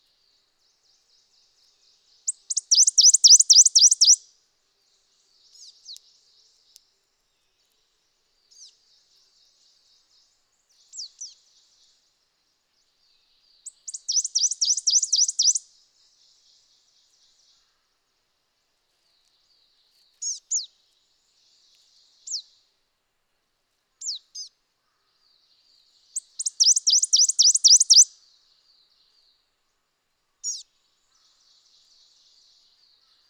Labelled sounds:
Western Crowned Warbler (Phylloscopus occipitalis)